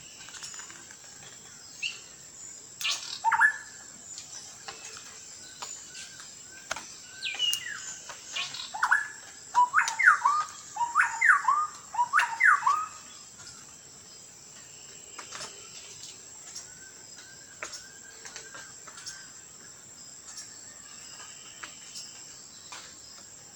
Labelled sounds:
Black-bellied Wren (Pheugopedius fasciatoventris)
- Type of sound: song
- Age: adult, juvenile
- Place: Pipeline Road, Soberania National Park, Panama
- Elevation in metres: 70
- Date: 2020-07-11 07:50
- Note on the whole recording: Little chip notes were from three young Black-bellied Wrens that were foraging with one of their parents, who was singing. Background has some creek noise and little cracks from dripping rain on leaves